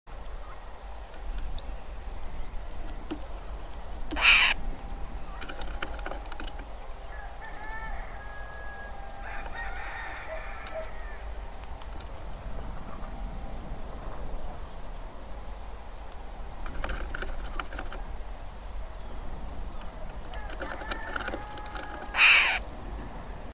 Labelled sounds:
Black-winged Kite (Elanus caeruleus)
- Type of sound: call, flight call
- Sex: female, male
- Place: espartinas, sevilla, andalucía, Spain
- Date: 2017-01-07